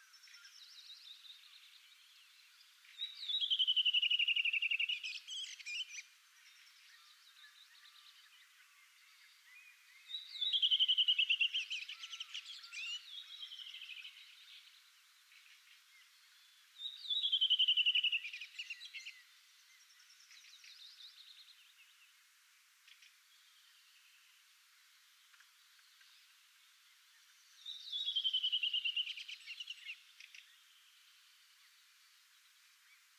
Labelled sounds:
Redwing (Turdus iliacus)
- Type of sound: song